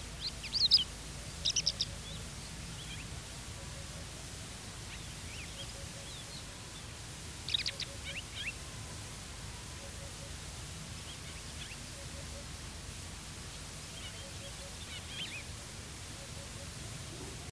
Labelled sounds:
Thekla's Lark (Galerida theklae)